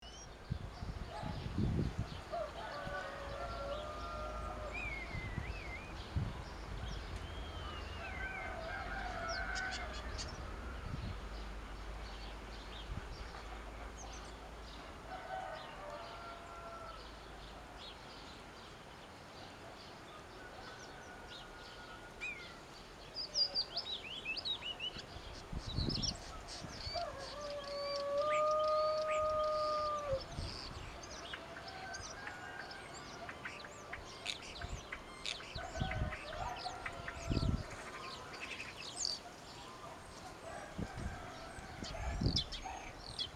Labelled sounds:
Common Starling (Sturnus vulgaris)
- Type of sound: song
- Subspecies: vulgaris
- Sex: male
- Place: Toky, Pidvolochys'kyi district, Ternopil's'ka oblast, Ukraine
- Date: 2017-03-16 10:08
- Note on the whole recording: mimicking some birds